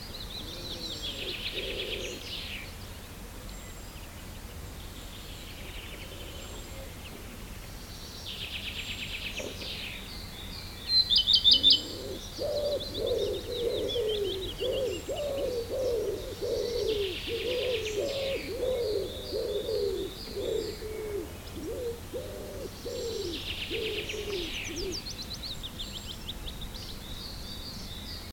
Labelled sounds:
Common Redstart (Phoenicurus phoenicurus)
- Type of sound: song